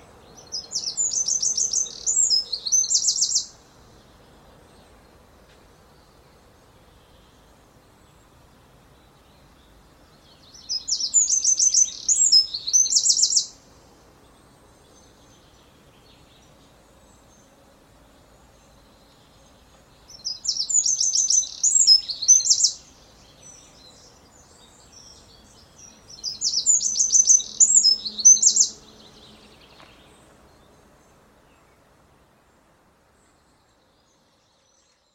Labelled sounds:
Eurasian Wren (Troglodytes troglodytes)
- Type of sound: song